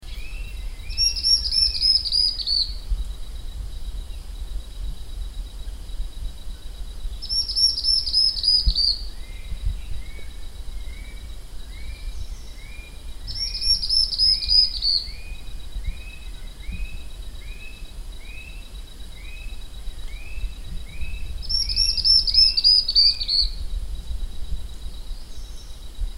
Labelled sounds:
Squamate Antbird (Myrmoderus squamosus)
- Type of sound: song
- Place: São Miguel Arcanjo, São Paulo, Brazil
- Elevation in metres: 800
- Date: 2011-12-23 06:00